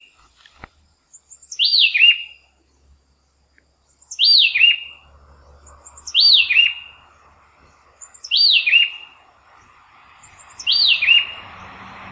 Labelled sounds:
Grey-breasted Wood Wren (Henicorhina leucophrys)
- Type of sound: song
- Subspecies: leucophrys
- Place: El Afluente, Rioja, San Martín, Peru
- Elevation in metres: 1400
- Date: 2019-07-02 17:30